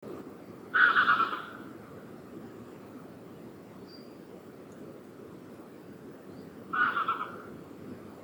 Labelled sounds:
Greylag Goose (Anser anser)
- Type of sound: flight call
- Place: Augsburg, Siebentischwald, east of past Behringer Hof, Germany
- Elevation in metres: 500
- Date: 2017-08-15 10:30